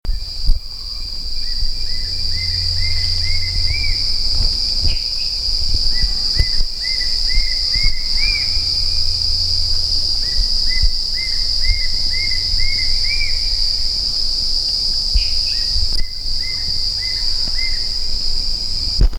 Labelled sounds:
Bright-rumped Attila (Attila spadiceus)
- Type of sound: song
- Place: Pantiacolla Lodge, Manu, Madre de Dios, Peru
- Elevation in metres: 400
- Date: 2003-09-12 11:00